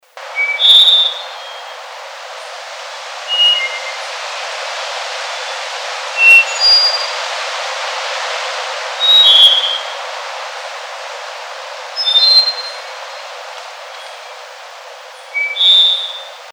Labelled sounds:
Black-faced Solitaire (Myadestes melanops)
- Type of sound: song
- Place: Monteverde Cloudforest Reserve, Puntarenas, Costa Rica
- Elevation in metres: 1700
- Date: 2002-04-26 00:00